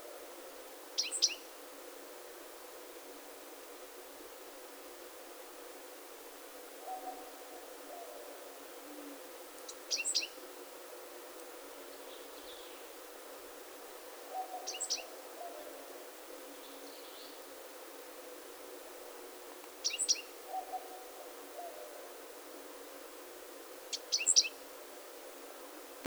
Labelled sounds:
Five-striped Sparrow (Amphispizopsis quinquestriata)
- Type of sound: song